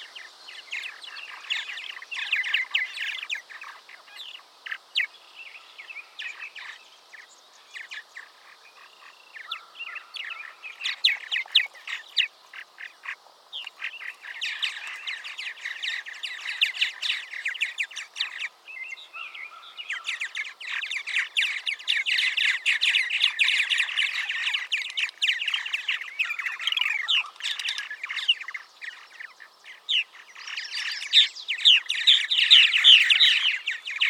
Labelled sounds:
Purple Martin (Progne subis)